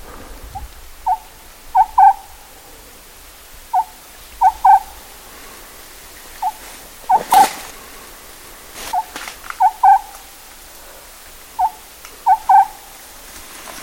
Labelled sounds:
Oriental Scops Owl (Otus sunia)
- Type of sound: song
- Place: Tmat Boey, Preah Vihear Province, Cambodia
- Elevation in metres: 70
- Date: 2016-02-08 19:00